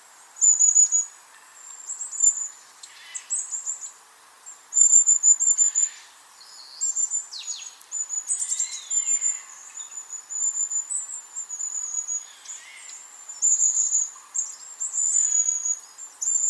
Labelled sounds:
Long-tailed Tit (Aegithalos caudatus)
- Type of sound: flight call
- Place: Convento Franciscano de Montariol, São Victor, Braga, Portugal
- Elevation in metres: 260
- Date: 2021-09-16 09:17